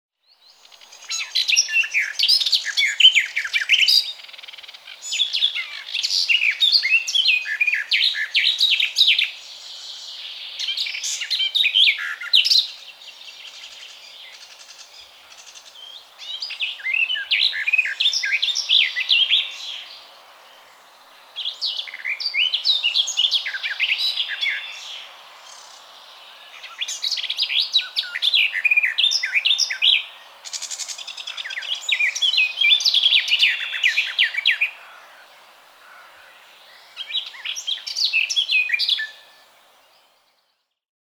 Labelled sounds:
Garden Warbler (Sylvia borin)
- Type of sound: song
- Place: Kaitaa, Espoo, Uusimaa, Finland
- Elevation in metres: 10
- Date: 2014-06-01 05:30